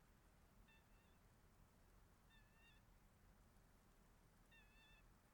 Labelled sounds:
Eurasian Coot (Fulica atra)
- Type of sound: nocturnal flight call
- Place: Skagen, Frederikshavn Municipality, North Denmark Region, Denmark
- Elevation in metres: 0
- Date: 2022-03-14 23:57
- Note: nocturnal flight call in the middle of night of unknown overflying bird